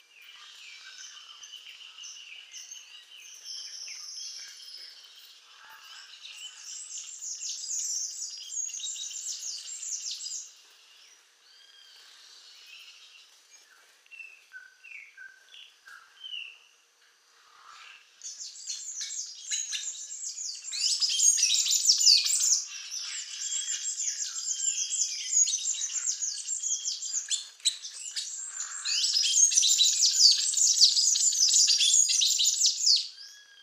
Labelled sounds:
Palm Tanager (Thraupis palmarum)